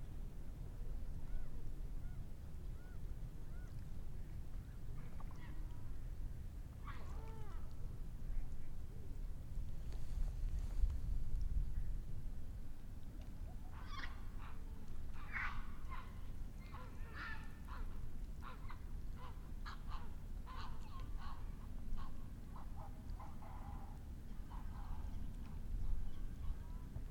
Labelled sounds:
Purple Heron (Ardea purpurea)
- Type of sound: call